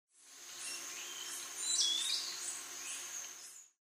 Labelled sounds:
Forest Elaenia (Myiopagis gaimardii)
- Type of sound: call
- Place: Matraca trail, Inirida, Guainia, Colombia
- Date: 2021-11-20 15:30